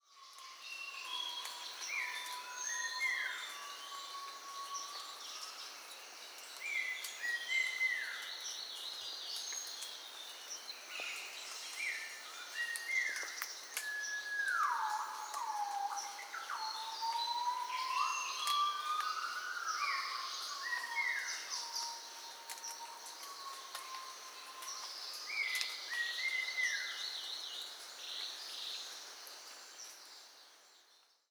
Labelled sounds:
Abbott's Babbler (Malacocincla abbotti)
- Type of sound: song
- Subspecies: williamsoni
- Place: Cat Tien National Park, Đồng Nai, Vietnam
- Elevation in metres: 150
- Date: 2022-09-24 08:00